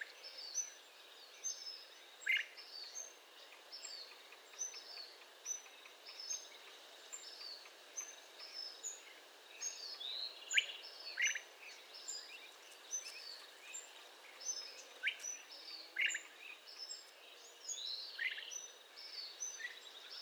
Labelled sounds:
Brown-crested Flycatcher (Myiarchus tyrannulus)